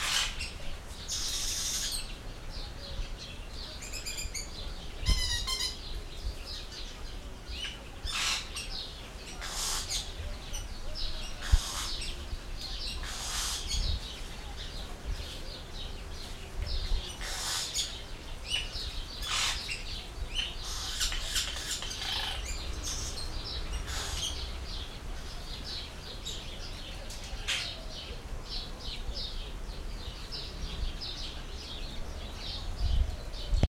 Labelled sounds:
Yellow-rumped Cacique (Cacicus cela)
- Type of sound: call